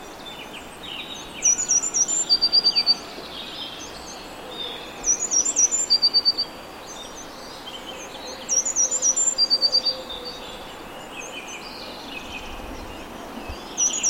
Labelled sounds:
Eurasian Blue Tit (Cyanistes caeruleus)
- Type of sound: song